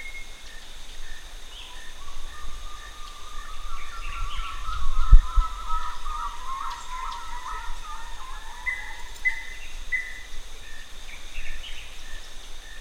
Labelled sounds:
Red-billed Dwarf Hornbill (Lophoceros camurus)
- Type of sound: call